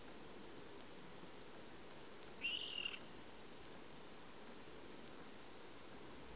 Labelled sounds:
Water Rail (Rallus aquaticus)
- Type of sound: nocturnal flight call
- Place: Schmalkalden-Meiningen (near Kaltenwestheim), Thüringen, Germany
- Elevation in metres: 500
- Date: 2021-05-17 02:06